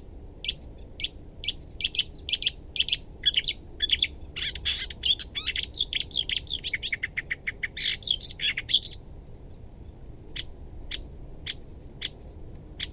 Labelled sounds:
Marsh Warbler (Acrocephalus palustris)
- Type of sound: song